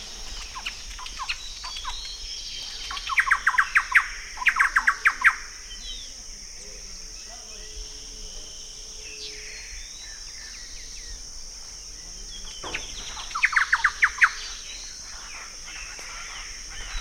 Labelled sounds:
Thrush-like Wren (Campylorhynchus turdinus)
- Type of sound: song
- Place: General Obligado, Santa Fe, Argentina
- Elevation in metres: 50
- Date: 2017-12-28 09:30